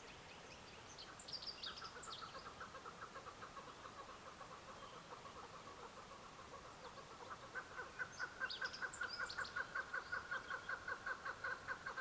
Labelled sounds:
Chukar Partridge (Alectoris chukar)
- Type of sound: song